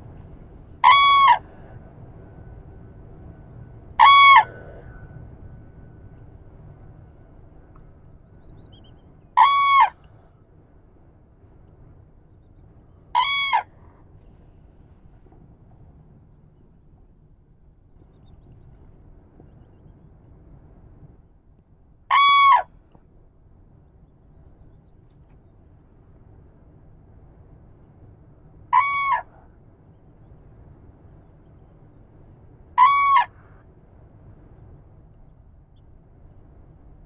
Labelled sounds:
Common Crane (Grus grus)
- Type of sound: call